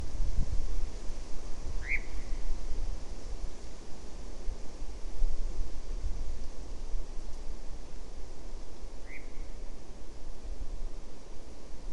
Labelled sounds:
European Nightjar (Caprimulgus europaeus)
- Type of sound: flight call
- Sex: male
- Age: adult
- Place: Bishops Wood, near Chipnall, Shropshire/Staffordshire, England, United Kingdom
- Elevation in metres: 140
- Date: 2020-06-05 01:00